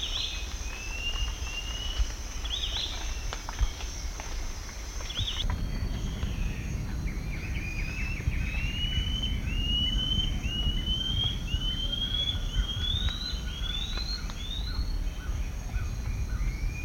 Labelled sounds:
Common Scale-backed Antbird (Willisornis poecilinotus)
- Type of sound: song